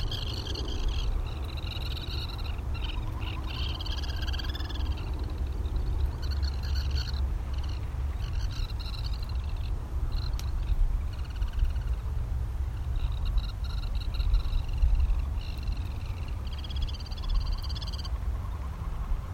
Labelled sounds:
Black Turnstone (Arenaria melanocephala)
- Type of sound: call